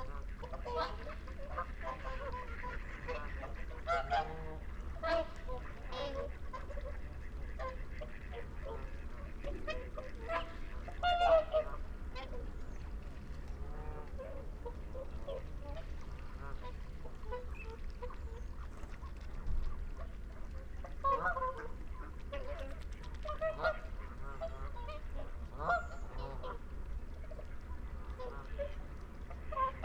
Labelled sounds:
Whooper Swan (Cygnus cygnus)